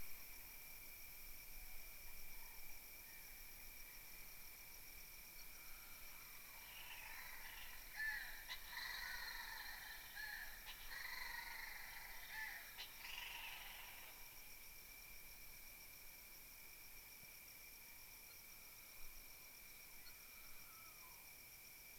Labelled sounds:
Tropical Shearwater (Puffinus bailloni)
- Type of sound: call, song
- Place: Saint Joseph, Saint Pierre, France
- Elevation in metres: 500
- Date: 2014-10-08 20:19